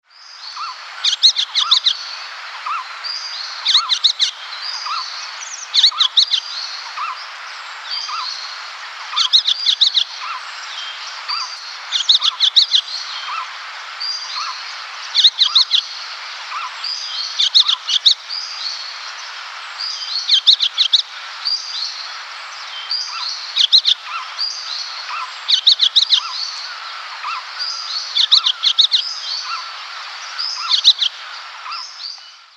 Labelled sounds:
Black Bulbul (Hypsipetes leucocephalus)
- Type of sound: song
- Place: Shemgang, Bhutan
- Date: 2005-04-25